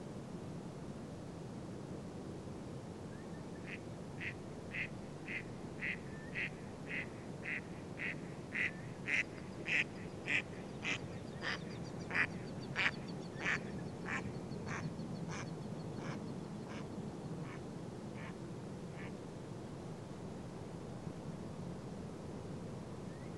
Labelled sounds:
Mallard (Anas platyrhynchos)
- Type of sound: call, nocturnal flight call
- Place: Ballyvoge, Cork, County Cork, Ireland
- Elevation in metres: 50
- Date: 2022-03-13 02:30